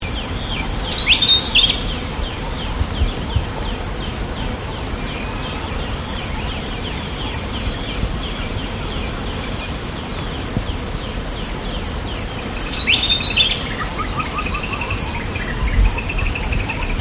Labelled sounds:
Javan Tesia (Tesia superciliaris)
- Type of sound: song
- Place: Mt Merapi, Java, Indonesia
- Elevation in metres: 1325
- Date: 1995-11-14 6:15